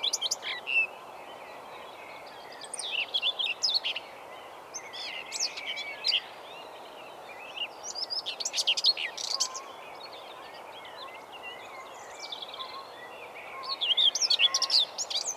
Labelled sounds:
Common Whitethroat (Curruca communis)